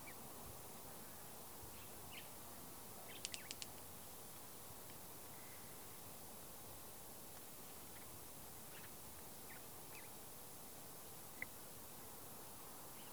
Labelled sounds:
Boucard's Wren (Campylorhynchus jocosus)